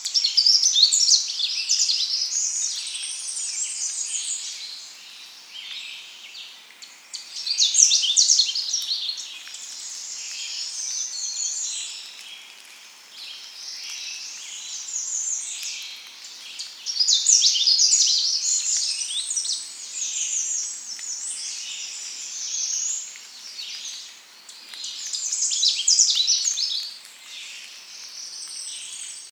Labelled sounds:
Canada Warbler (Cardellina canadensis)
- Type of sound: song